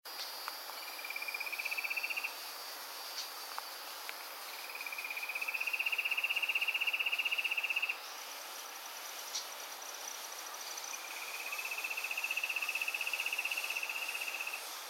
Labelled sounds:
Trilling Gnatwren (Ramphocaenus melanurus)
- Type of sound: call, song
- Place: Atalaya Mirador, Cuzco, Peru
- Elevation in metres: 650
- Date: 2010-10-19 07:30
- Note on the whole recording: Response to playback from a bird (same as in XC149272) downslope from mirador, perched about 2-5m up in second growth humid woodland on Pantiacolla Ridge